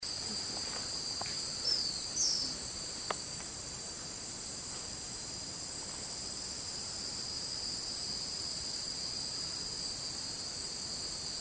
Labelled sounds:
Ruddy-tailed Flycatcher (Terenotriccus erythrurus)
- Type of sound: song
- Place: Tutunendo, Quibdó, Chocó, Colombia
- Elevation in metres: 80
- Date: 2018-09-17 10:00